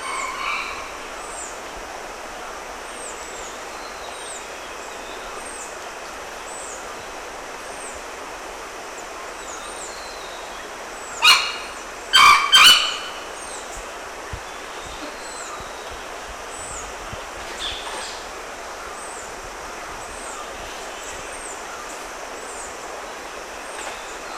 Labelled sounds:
Sri Lanka Junglefowl (Gallus lafayettii)
- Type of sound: song